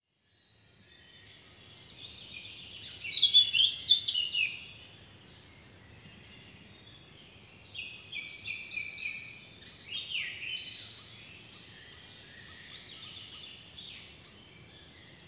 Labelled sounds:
Eurasian Blackcap (Sylvia atricapilla)
- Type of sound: song
- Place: Naturpark Stromberg-Heuchelberg, Baden-Württemberg, Germany
- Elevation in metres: 400
- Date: 2020-05-17 06:54
- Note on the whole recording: Unattended recording from frequently used forest track in mixed forest. Equipment: Sony PCM-D100. Not exact location. Extract of XC672068